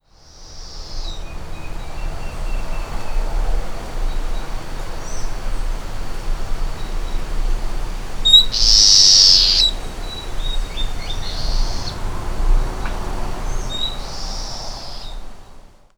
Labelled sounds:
Ochre-rumped Antbird (Drymophila ochropyga)
- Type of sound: song
- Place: Bela Vista de Minas, Minas Gerais, Brazil
- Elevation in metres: 800
- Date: 2016-01-29 07:00
- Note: ID 100% certain; no filter; 1m from the ground; 2 individuals. Atlantic semi-deciduous forest. Recorded with ZOOM H5n and Sennheiser ME66 shotgun mic